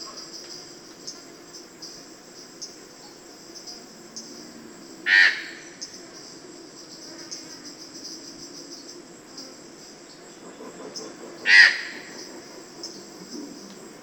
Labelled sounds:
Eclectus Parrot (Eclectus roratus)
- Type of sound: call